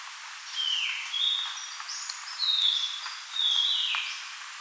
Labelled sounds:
Spot-throat (Modulatrix stictigula)
- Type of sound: song
- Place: Dibililo camp, Mafwemiro forest, Mpwapwa, Dodoma Region, Tanzania
- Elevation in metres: 1972
- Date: 2019-06-23 06:47